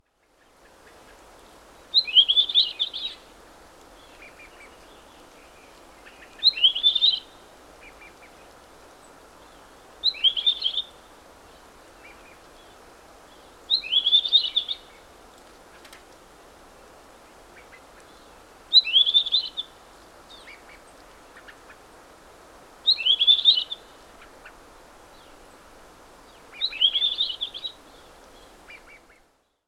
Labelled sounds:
White-browed Bush Robin (Tarsiger indicus)
- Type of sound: song
- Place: Sindhupalchok (near Helambu), Bagmati, Central Region, Nepal
- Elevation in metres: 3500
- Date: 2013-03-10 09:00